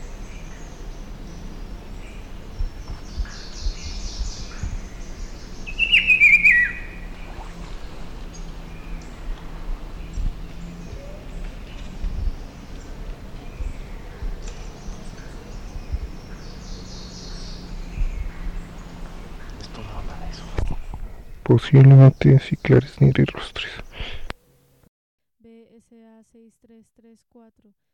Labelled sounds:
Black-billed Peppershrike (Cyclarhis nigrirostris)